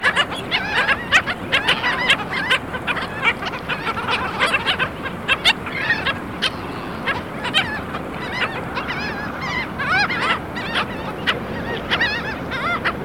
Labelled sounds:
Black Skimmer (Rynchops niger)
- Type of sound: call
- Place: Galveston Island, TX, United States
- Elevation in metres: 0
- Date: 1999-04-08 07:00
- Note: ID certainty 100%. (Archiv. tape 74 side A track 14 seq. A)